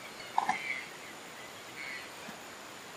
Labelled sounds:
Snowy-crowned Tern (Sterna trudeaui)
- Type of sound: flight call
- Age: adult
- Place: Rio Grande, Rio Grande do Sul, Brazil
- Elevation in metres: 10
- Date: 2021-11-11 8:24